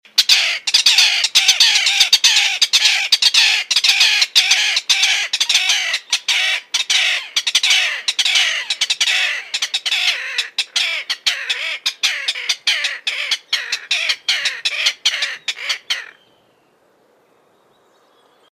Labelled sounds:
Plain-flanked Rail (Rallus wetmorei)
- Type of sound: call
- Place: Morrocoy NP, Venezuela
- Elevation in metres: 10
- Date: 2009-02-24